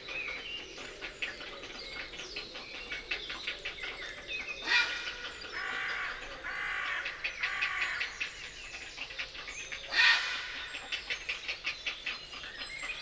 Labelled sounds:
Grey Heron (Ardea cinerea)